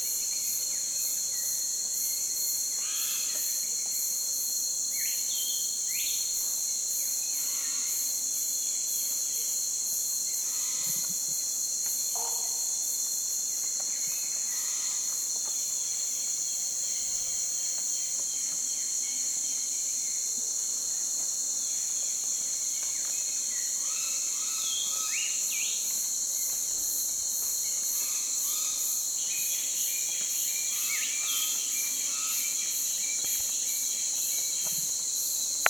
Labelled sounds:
Blue-crowned Racket-tail (Prioniturus discurus)
- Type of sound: call